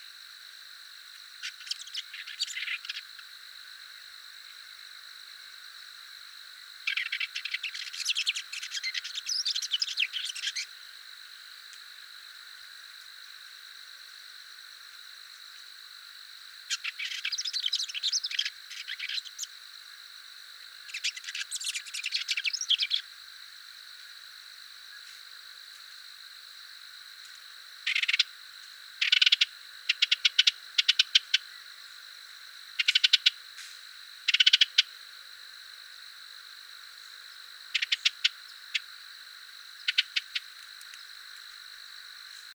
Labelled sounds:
House Wren (Troglodytes aedon)
- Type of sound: song